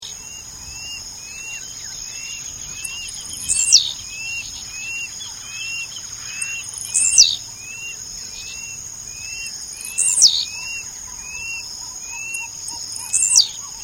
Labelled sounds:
White-bellied Seedeater (Sporophila leucoptera)
- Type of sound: song
- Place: Near Trinidad, along the road to Santa Cruz, Beni, Bolivia
- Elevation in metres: 125
- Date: 1997-02-19